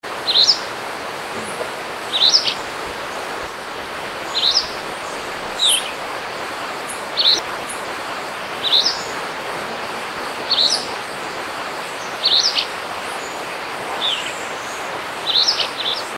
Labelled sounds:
Yellow-winged Vireo (Vireo carmioli)
- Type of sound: song
- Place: Sevegre Lodge, San Gerardo de Dota, Costa Rica
- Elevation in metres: 1200
- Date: 2012-06-30
- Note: near a river